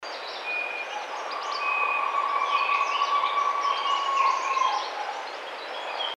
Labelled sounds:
Moustached Kingfisher (Actenoides bougainvillei)
- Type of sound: song
- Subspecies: excelsus
- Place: Chupukama Ridge Guadalcanal 1470m, Solomon Islands
- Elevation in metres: 1470
- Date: 2015-09-17 07:36